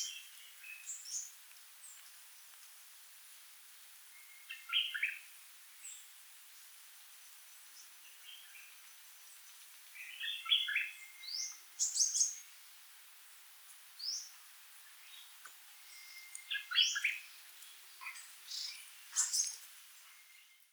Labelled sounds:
Crimson Sunbird (Aethopyga siparaja)
- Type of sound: call